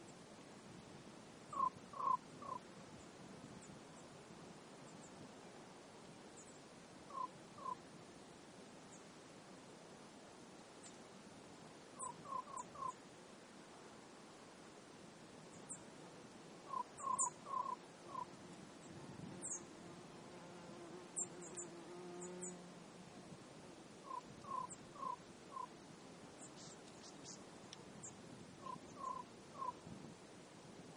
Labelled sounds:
Northern Raven (Corvus corax)
- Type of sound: call
- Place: Douglas River, Alaska, United States
- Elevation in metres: 8
- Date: 2016-08-09